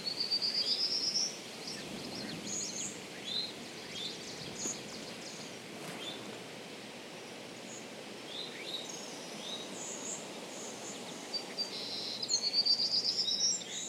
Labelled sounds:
Prairie Warbler (Setophaga discolor)
- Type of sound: song